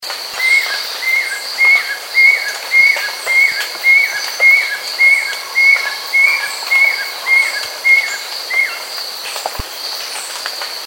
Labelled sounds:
Rufous Mourner (Rhytipterna holerythra)
- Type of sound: song?
- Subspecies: rosenbergi
- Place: Finca Cuatro Rios, San Miguel de Los Bancos, Pichincha, Ecuador
- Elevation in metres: 800
- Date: 2001-09-09 11:05